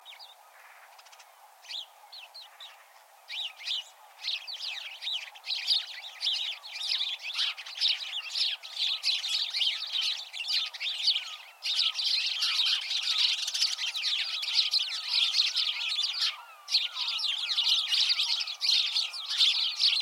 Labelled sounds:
House Sparrow (Passer domesticus)
- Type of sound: call, song
- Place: Straumsbukta SNI, Norway
- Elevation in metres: 10
- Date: 2017-02-14 15:00
- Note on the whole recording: Sennheiser and Behringer in Olsen Wing array